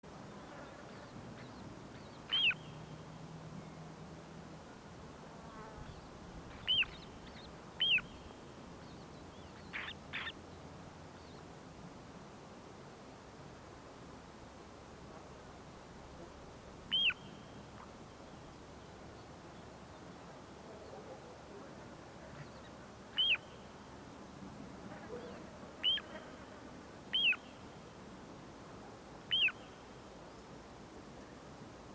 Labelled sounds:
Little Ringed Plover (Charadrius dubius)
- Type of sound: call
- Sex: male
- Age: adult
- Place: Poretskoe, Poretskiy Rayon, Chuvashia Republic, Russian Federation
- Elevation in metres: 70
- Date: 2023-07-09 09:00